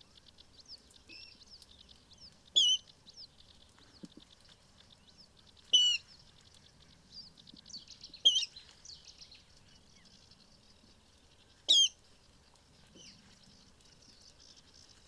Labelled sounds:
Water Rail (Rallus aquaticus)
- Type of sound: call